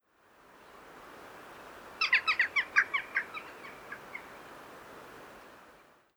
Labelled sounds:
Western Jackdaw (Coloeus monedula)
- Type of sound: flight call
- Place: Tartu, Tartu City, Tartu maakond, Estonia
- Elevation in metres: 70
- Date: 2020-12-29 12:00
- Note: Kyak-calls. HPF